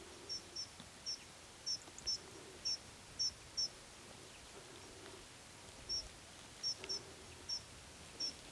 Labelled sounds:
Dunnock (Prunella modularis)
- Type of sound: call
- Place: Matera, Matera, Basilicata, Italy
- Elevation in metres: 460
- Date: 2015-02-20 16:30
- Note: Area with mediterranean maquis. About 2m. from the ground